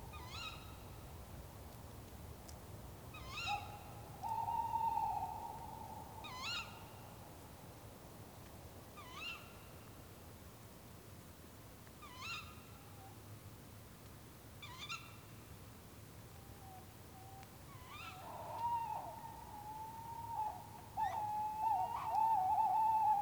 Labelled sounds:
Tawny Owl (Strix aluco)